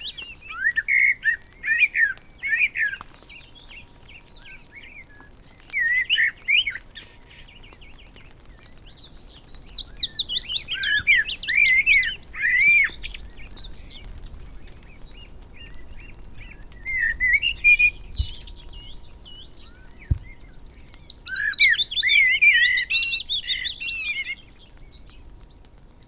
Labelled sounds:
Common Blackbird (Turdus merula)
- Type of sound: song